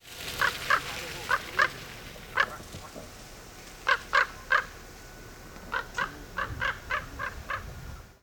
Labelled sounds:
Northern Raven (Corvus corax)
- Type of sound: alarm call
- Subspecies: kamtschaticus
- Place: 乌尔旗汗东北(NE Wuerqihan), China
- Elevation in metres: 750
- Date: 2023-07-15 05:35